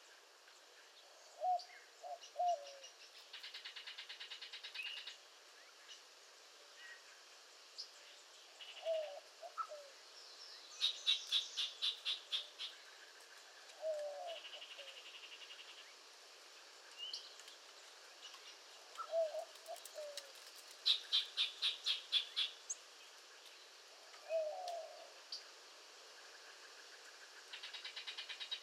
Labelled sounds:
White-winged Dove (Zenaida asiatica)
- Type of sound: song